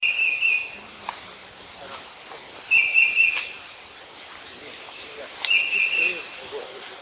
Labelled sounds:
Green Shrike-Vireo (Vireolanius pulchellus)
- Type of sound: song
- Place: Pipeline road - begin, Panama
- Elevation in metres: 70
- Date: 2015-03-28 09:00